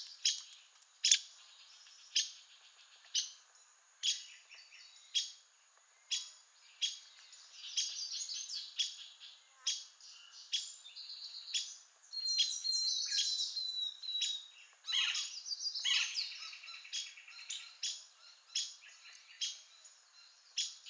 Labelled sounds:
Ladder-backed Woodpecker (Dryobates scalaris)
- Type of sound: call